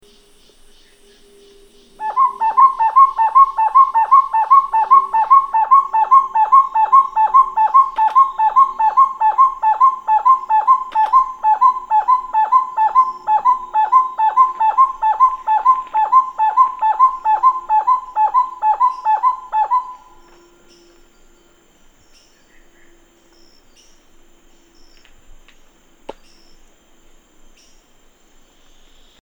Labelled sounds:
Spot-winged Wood Quail (Odontophorus capueira)
- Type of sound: canto
- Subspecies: plumbeicollis
- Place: Hotel Remanso, Guaramiranga-CE, Ceará, Brazil
- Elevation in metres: 850
- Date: 2016-11-30 17:50
- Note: habitat:Mata Úmida; recorder:Sony PCM-M10; microphone:Sennheiser ME-066; volume setting:5.; weather:Estrelado